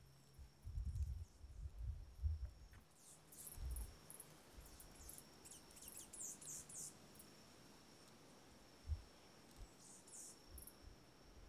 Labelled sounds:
Antillean Crested Hummingbird (Orthorhyncus cristatus)
- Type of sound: call, flight call
- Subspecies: exilis
- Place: Zion's Hill, Saba, Netherlands
- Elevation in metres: 500
- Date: 2013-02-18 06:55
- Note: "Ricocheting bullet-like" chase calls. First call in cut with 4 notes, then loudest at center with 8? notes, then another distant call with 4 notes. Three males observed chasing and calling along the dense shrubby edge of a larger area with much tall grass. Two of the three frequently perched fairly closely, then quickly resumed chase with much calling thereafter, with a third less aggressive individual joining them each time. The third male, although observed landing once or twice, usually seemed to originate from an unseen perch farther away. At least two of birds were calling during the recording. On the Sandy Cruz trail approximately 75 yards in from the trail head and road at Zion's Hill. Resident. Black-faced Grassquit (3 singing males, 1 f) were seen in the general area, with a pr observed at the exact recording location. Thin chips of these may be tainting the recording between 1-6 seconds, then again at 10